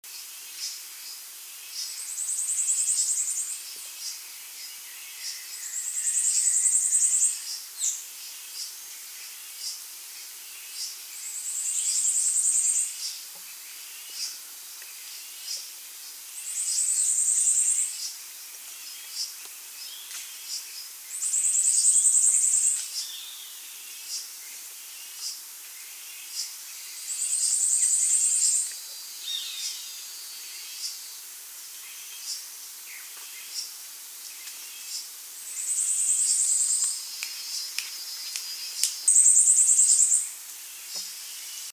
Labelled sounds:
Fawn-breasted Tanager (Pipraeidea melanonota)
- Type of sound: song
- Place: Road to Pedra do Baú, Campos do Jordão, SP, Brazil
- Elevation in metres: 1800
- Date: 2002-04-04 09:01